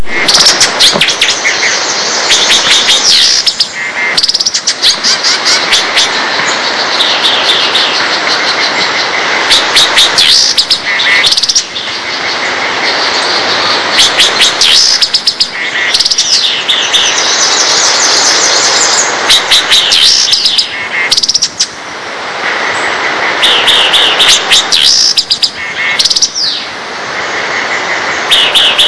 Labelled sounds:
San Andres Vireo (Vireo caribaeus)
- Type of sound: song
- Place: San Andres Island, Colombia
- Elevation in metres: 0
- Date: 2004-04-20
- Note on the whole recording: Courting song 2